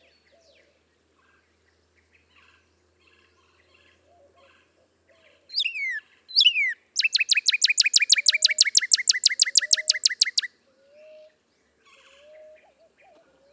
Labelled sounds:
Northern Cardinal (Cardinalis cardinalis)
- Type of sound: song